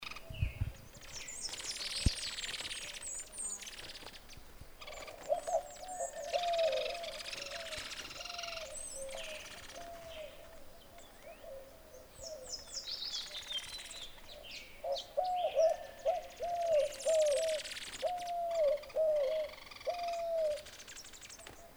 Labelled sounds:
Rufous-crowned Sparrow (Aimophila ruficeps)
- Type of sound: call
- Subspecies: scottii
- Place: Portal, Arizona, United States
- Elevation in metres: 1400
- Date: 2012-06-03 08:20
- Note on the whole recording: divided cut, 1st part; three birds present (adults)